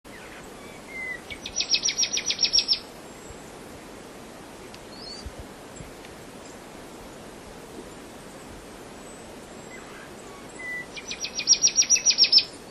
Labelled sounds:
Peruvian Wren (Cinnycerthia peruana)
- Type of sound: song
- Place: Bosque Unchog, Huanuco, Peru
- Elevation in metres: 3230
- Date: 2006-06-07 7:31